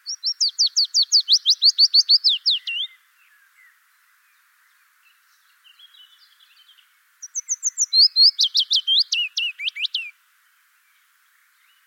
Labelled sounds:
Willow Warbler (Phylloscopus trochilus)
- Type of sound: song